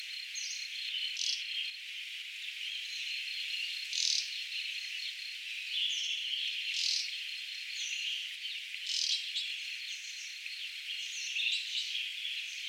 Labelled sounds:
Taiga Flycatcher (Ficedula albicilla)
- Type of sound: call
- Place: Ma On Kong, Yuen Long District, New Territories, Hong Kong, China
- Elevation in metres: 10
- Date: 2017-02-23 14:30